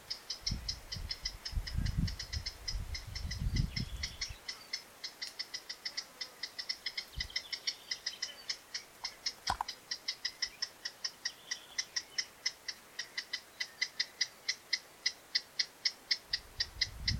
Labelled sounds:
Eastern Olivaceous Warbler (Iduna pallida)
- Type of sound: call
- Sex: female
- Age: adult
- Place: Lefkada, Ionian Islands, Decentralized Administration of Peloponnese, Western Greece and the Ionian, Greece
- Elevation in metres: 440
- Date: 2022-06-02 10:30
- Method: in the hand